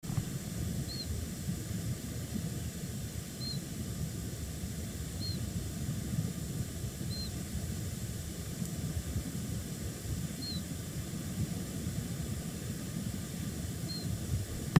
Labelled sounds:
Common Chiffchaff (Phylloscopus collybita)
- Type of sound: call
- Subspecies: tristis
- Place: Ruskskär, Säffle Municipality, Värmlands län, Sweden
- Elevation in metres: 40
- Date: 2019-10-18 13:00